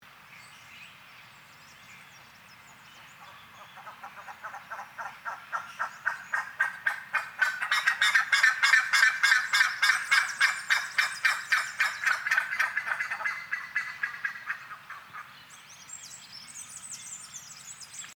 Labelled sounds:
Buff-necked Ibis (Theristicus caudatus)
- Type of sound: call
- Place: Porto Jofre, Poconé, Mato Grosso, Brazil
- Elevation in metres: 110
- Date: 2019-09-07 05:30
- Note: About 30m away in some palms near lodge